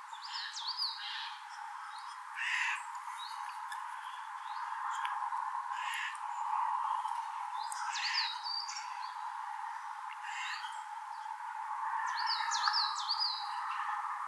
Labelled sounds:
Coal Tit (Periparus ater)